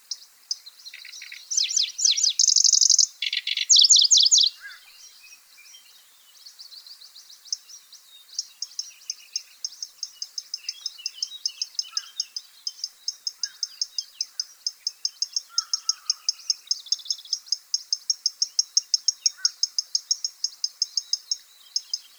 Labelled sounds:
Pallas's Grasshopper Warbler (Helopsaltes certhiola)